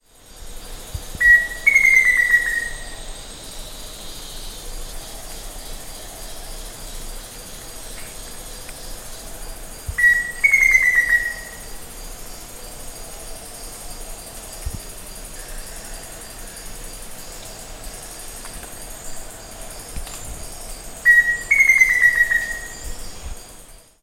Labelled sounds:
Black-faced Antthrush (Formicarius analis)
- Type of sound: song
- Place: Acailandia, Maranhao state, Brazil
- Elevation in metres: 150
- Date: 2013-12-10 16:00